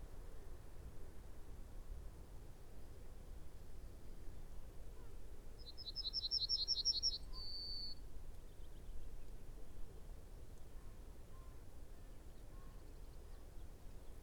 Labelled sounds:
Yellowhammer (Emberiza citrinella)